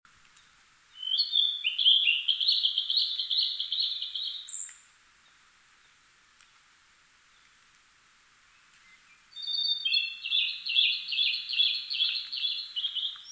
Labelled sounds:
Zappey's Flycatcher (Cyanoptila cumatilis)
- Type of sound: song
- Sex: male
- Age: adult
- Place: 小龙门国家森林公园 (near Beijing), Beijing Shi, China
- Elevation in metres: 1300
- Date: 2019-06-28 19:30